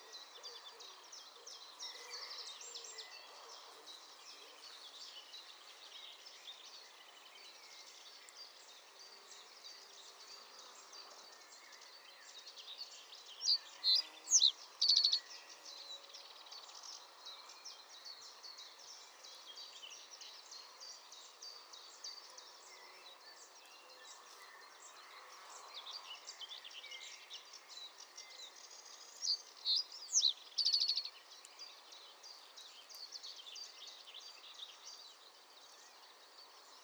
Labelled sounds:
Common Reed Bunting (Emberiza schoeniclus)
- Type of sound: song